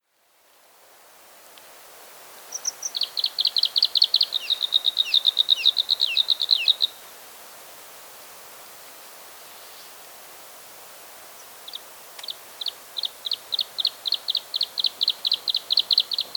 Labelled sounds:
Bluethroat (Luscinia svecica)
- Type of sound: song
- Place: Flatruet, Härjedalen, Jämtlands län, Sweden
- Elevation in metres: 950
- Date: 2015-06-04 17:00